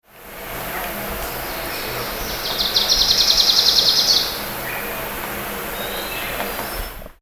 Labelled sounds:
Grace's Warbler (Setophaga graciae)
- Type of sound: song
- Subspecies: decora
- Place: Cusuco National Park, Honduras
- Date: 2014-06-09 10:00